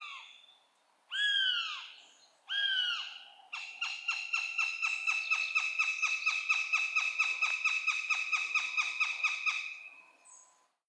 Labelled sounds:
Northern Goshawk (Accipiter gentilis)
- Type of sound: call
- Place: Kreisfreie Stadt Frankfurt am Main (near Frankfurt), Darmstadt, Hessen, Germany
- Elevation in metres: 140
- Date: 2022-10-16 09:30